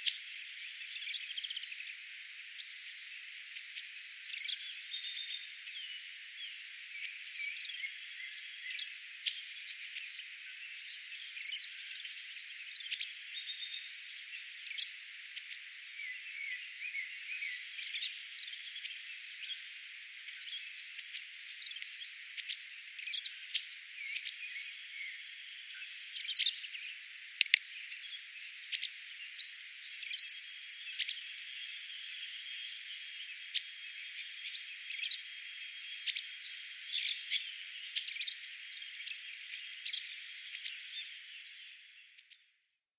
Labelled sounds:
Crested Becard (Pachyramphus validus)
- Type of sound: song